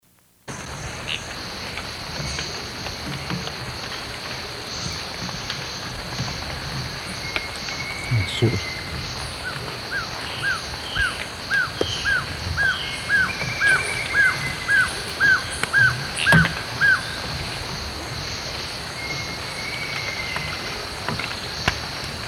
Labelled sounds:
Amazonian Trogon (Trogon ramonianus)
- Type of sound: song
- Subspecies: crissalis
- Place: Orellana: 'Yuturi Lodge', s-bank Río Napo, Ecuador
- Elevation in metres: 215
- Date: 1998-07-11 6:56